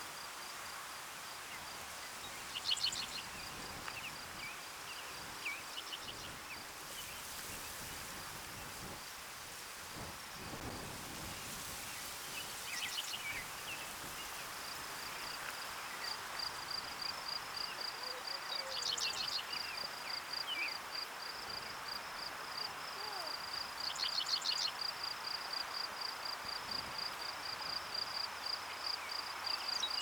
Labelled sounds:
Dickcissel (Spiza americana)
- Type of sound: song
- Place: Croton Point Park, Croton, New York, United States
- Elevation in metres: 30
- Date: 2021-06-15 17:10
- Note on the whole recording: Two clips. Rare. First detected by others on June 9, noted as singing. Other observers have found as many as three males; I only heard two. Seen sitting on thin grass and weed stalks on landfill grassland and singing incessantly, occasionally changing perches, but were quiet when we walked back. They were song-matching, which is surprising to me since it seems they were not present in previous years. It prompts a lot of questions about Dickcissel song. We found no females, nor has anyone else yet, as far as I know. Life bird